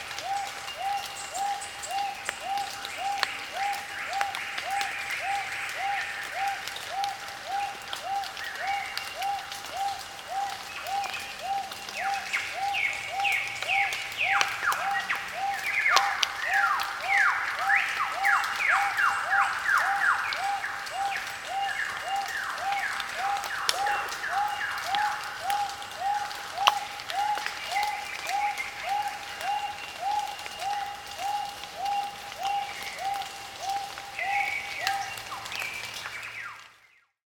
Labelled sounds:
Wonga Pigeon (Leucosarcia melanoleuca)
- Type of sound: call